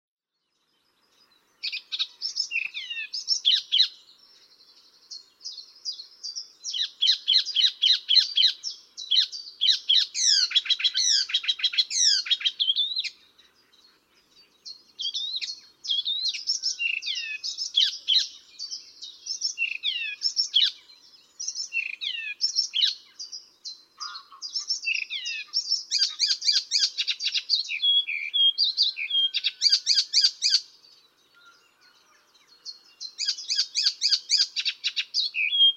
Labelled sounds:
Icterine Warbler (Hippolais icterina)
- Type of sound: song
- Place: Mechels Broek, Mechelen, Antwerpen, Belgium
- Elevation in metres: 0
- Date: 2020-05-31 06:30